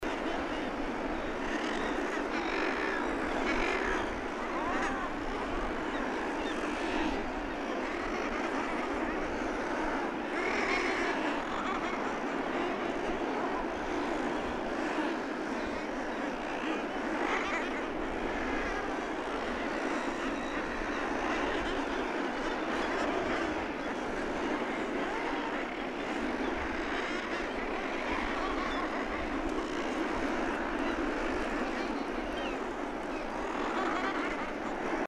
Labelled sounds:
Thick-billed Murre (Uria lomvia)
- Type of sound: call
- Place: Chukotka, Barykova Cape, Russian Federation
- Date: 2007-07-15 12:00
- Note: sound of colony